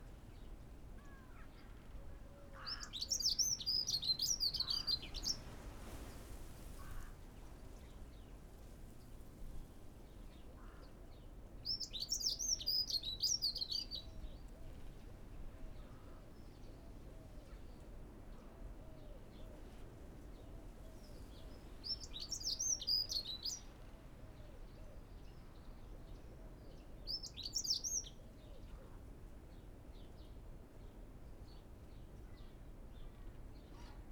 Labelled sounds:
Dunnock (Prunella modularis)
- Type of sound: song
- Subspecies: modularis
- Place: Ryedale District, (near Helperthorpe), North Yorkshire, England, United Kingdom
- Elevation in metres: 80
- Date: 2021-02-14 07:11